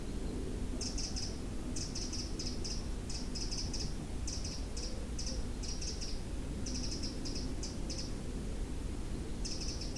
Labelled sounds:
Eurasian Wren (Troglodytes troglodytes)
- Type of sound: call
- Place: Bourtange, Markegenotenweg (near Bourtange), Westerwolde, Groningen, Netherlands
- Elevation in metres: 0
- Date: 2022-08-02 06:18